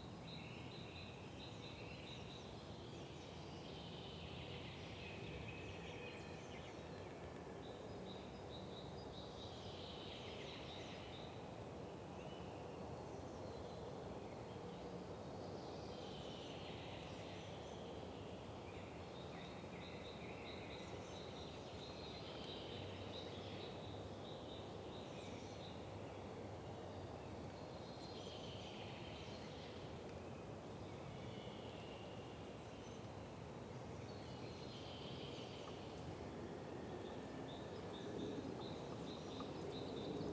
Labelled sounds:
Lesser Spotted Woodpecker (Dryobates minor)
- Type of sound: song